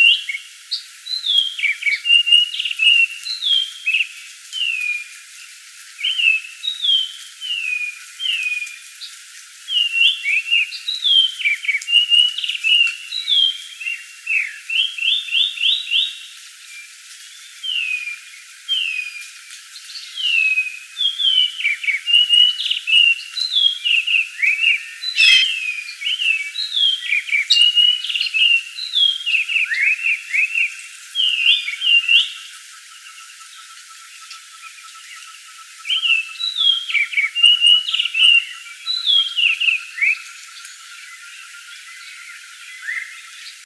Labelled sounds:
Bearded Scrub Robin (Cercotrichas quadrivirgata)
- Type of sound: song